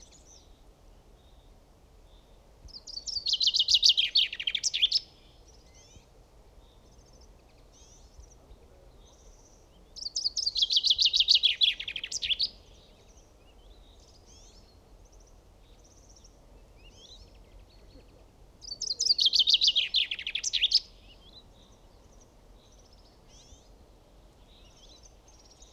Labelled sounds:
Common Chaffinch (Fringilla coelebs)
- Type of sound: song